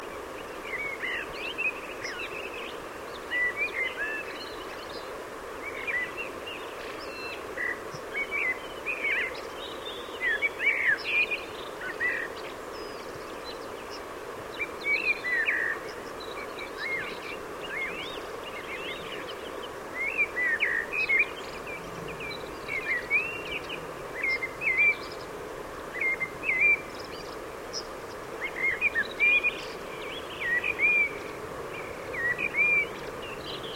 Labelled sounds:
Common Blackbird (Turdus merula)
- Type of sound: song
- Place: Pyrénées National Park (near Arbéost), Hautes-Pyrénées, Midi-Pyrénées, France
- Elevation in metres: 1400
- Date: 2019-03-28 08:00